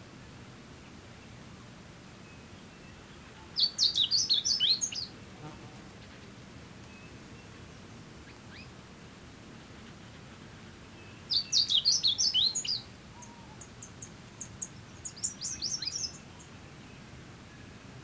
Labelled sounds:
Ecuadorian Seedeater (Amaurospiza aequatorialis)
- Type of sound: song